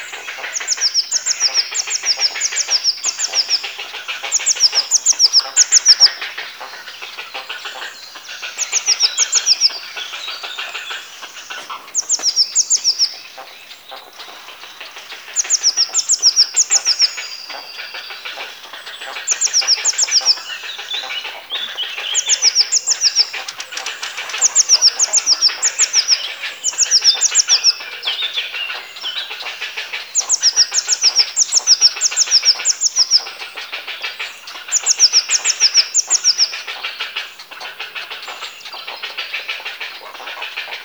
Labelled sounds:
Grey Heron (Ardea cinerea)